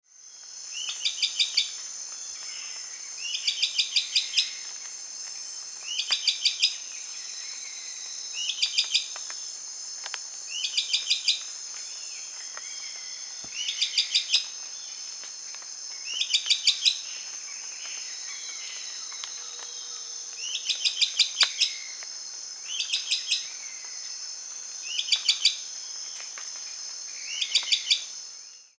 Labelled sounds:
Cinnamon-crested Spadebill (Platyrinchus saturatus)
- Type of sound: song
- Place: Roura, Montagne Maripa, French Guiana
- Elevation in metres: 20
- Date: 2010-07-14